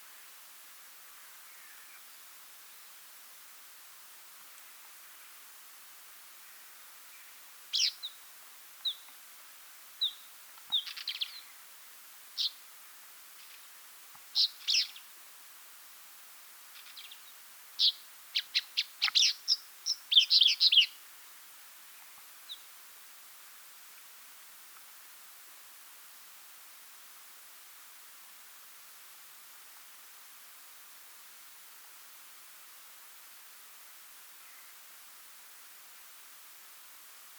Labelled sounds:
Pied Wheatear (Oenanthe pleschanka)
- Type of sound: flight song, song
- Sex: male
- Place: Khustain Nuruu National Park, Argalant, Töv, Mongolia
- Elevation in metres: 1600
- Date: 2017-06-05 05:36
- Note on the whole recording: Singing from the top of a birch on a steep, rocky slope